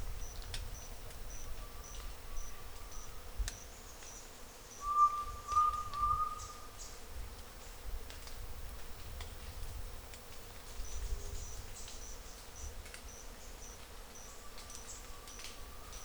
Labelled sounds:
Undulated Tinamou (Crypturellus undulatus)
- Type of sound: song